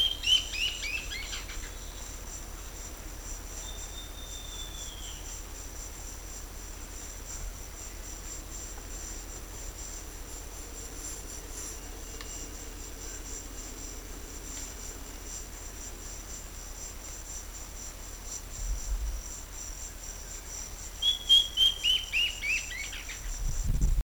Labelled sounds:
Southern Chestnut-tailed Antbird (Sciaphylax hemimelaena)
- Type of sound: song